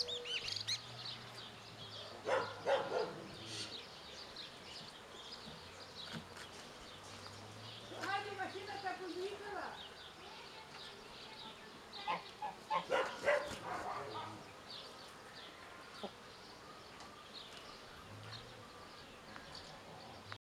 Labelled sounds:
Common Blackbird (Turdus merula)
- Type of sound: song